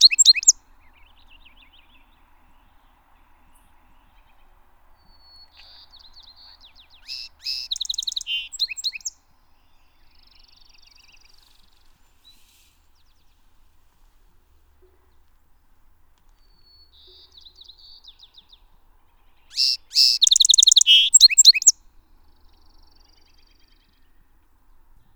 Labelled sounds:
Song Sparrow (Melospiza melodia)
- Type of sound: song